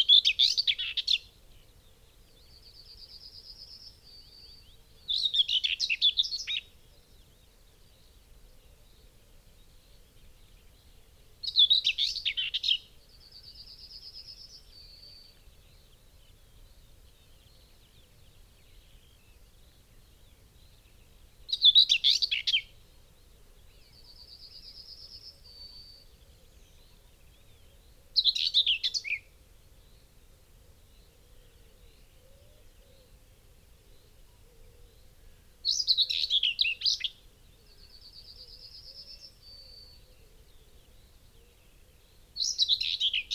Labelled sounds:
Common Whitethroat (Curruca communis)